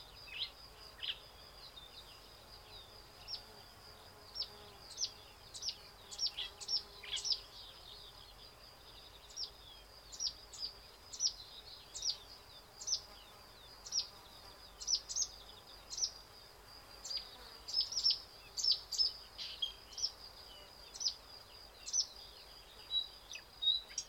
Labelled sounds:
Marsh Warbler (Acrocephalus palustris)
- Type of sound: song